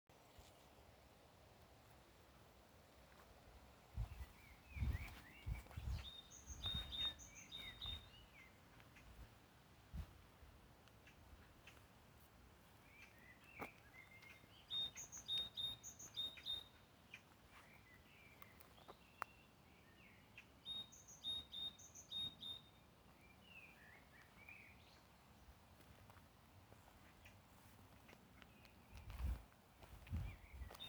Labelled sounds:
Great Tit (Parus major)
- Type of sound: song
- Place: Pºel Pardo-cuartel del Rey (near Madrid), Madrid, Comunidad de Madrid, Spain
- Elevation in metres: 600
- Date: 2021-04-23 16:30
- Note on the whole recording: Recorded on bushes near the river